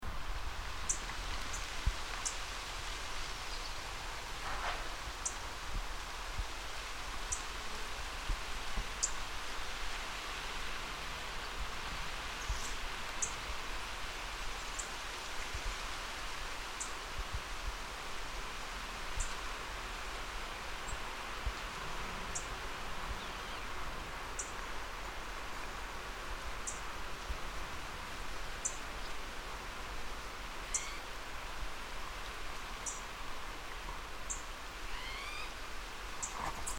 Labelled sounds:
Orange-crowned Warbler (Leiothlypis celata)
- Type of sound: call
- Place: Swan Lake, Victoria, Vancouver Island, BC, Canada
- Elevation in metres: 25
- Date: 2012-08-19 06:29